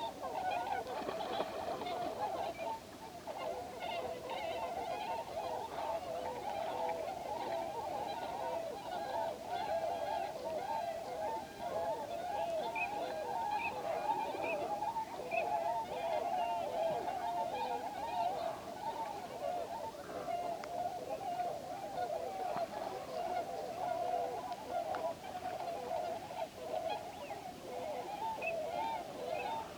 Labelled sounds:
Tundra Swan (Cygnus columbianus)
- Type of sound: song